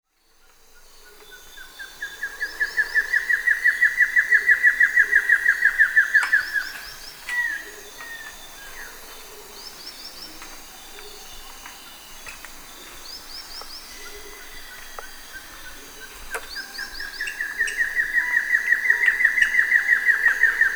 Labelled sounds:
Buff-throated Woodcreeper (Xiphorhynchus guttatus)
- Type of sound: canto
- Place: Linha C-30, Brazil
- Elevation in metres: 100
- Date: 2018-08-04 07:10